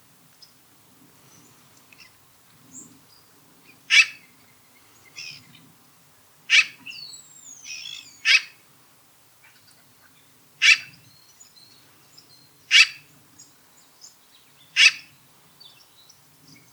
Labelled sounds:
Yellow-billed Magpie (Pica nuttalli)
- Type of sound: call
- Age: adult
- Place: San Luis Reservoir SRA--Basalt Campground, Merced County, California, United States
- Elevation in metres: 190
- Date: 2020-10-01 17:00